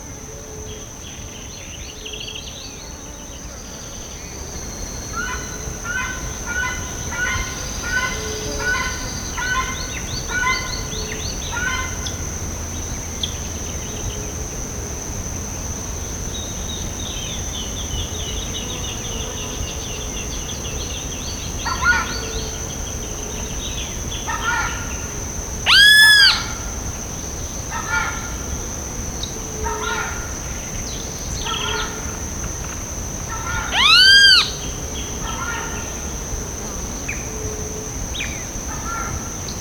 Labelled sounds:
Southern Screamer (Chauna torquata)
- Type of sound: flight call, song
- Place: Victoria, Entre Ríos, Argentina
- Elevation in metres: 10
- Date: 2020-11-25 17:00